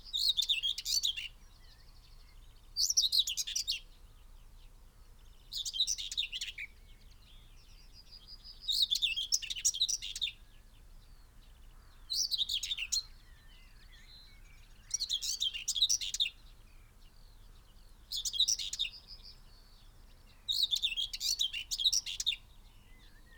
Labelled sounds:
Common Whitethroat (Curruca communis)
- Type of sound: song